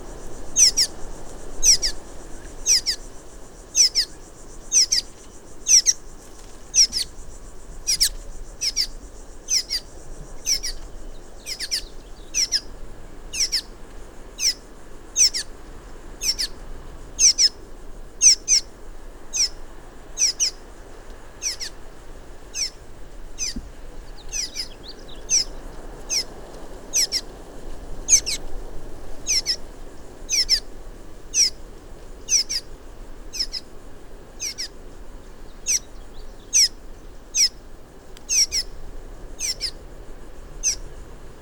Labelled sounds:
Bronzed Cowbird (Molothrus aeneus)
- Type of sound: begging call